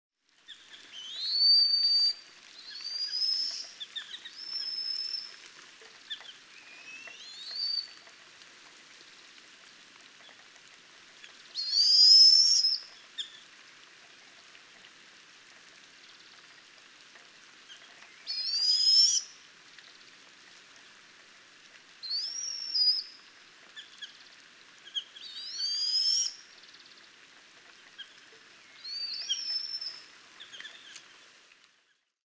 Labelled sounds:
White-throated Laughingthrush (Pterorhinus albogularis)
- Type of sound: call
- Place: Chopta, Kedarnath NP, Uttarakhand, India
- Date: 2019-04-18 13:30